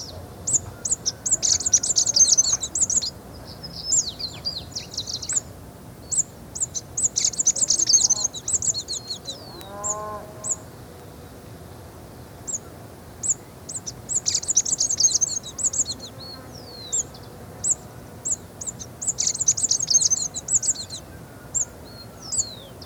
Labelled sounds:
Scrub Tanager (Stilpnia vitriolina)
- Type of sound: duet?